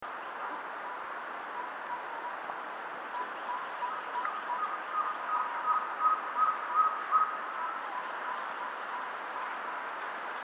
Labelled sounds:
Bar-tailed Trogon (Apaloderma vittatum)
- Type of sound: song
- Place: Uswun Unga Scarp Fores Nat Forest Reserve, above Uluti, Udzungwa Mts., Tanzania
- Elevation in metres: 1600
- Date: 2017-10-03 13:21